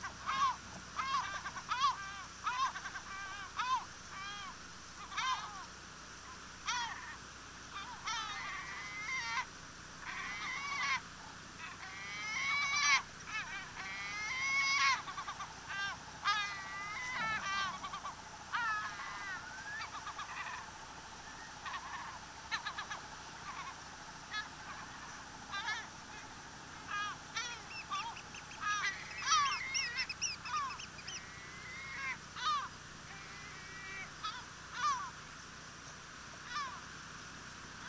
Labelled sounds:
Lesser Black-backed Gull (Larus fuscus)
- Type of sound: nocturnal flight call